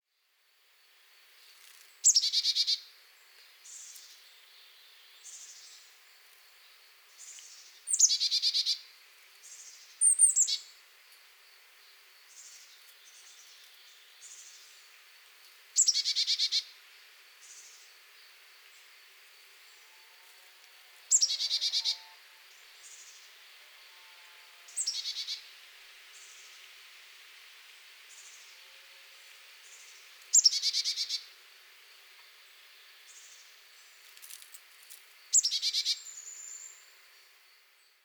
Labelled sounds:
Carolina Chickadee (Poecile carolinensis)
- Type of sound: call
- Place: United States Sewanee, Franklin County, Tennessee, United States
- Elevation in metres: 580
- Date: 2007-05-12 19:05